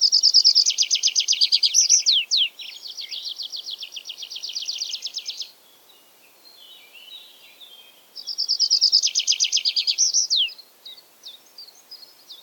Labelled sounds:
Tree Pipit (Anthus trivialis)
- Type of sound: song